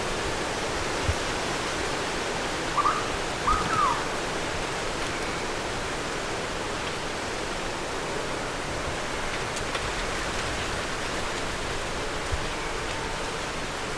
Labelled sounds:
Hooded Berryeater (Carpornis cucullata)
- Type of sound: song
- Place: Domingos Martins, Espírito Santo, Brazil
- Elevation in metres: 700
- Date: 2017-09-07 09:30